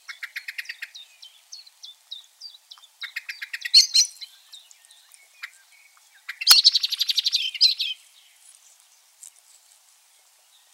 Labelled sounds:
Common Blackbird (Turdus merula)
- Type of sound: call